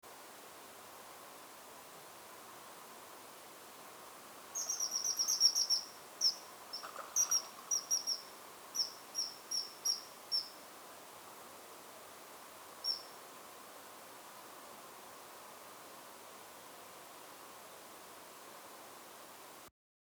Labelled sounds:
Common Kingfisher (Alcedo atthis)
- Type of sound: flight call
- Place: Bobingen / Schwettinger -in Bayern, Germany
- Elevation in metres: 516
- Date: 2018-07-10 16:30